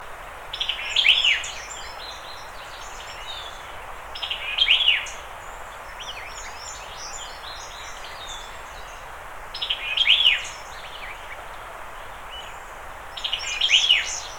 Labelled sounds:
White-eyed Vireo (Vireo griseus)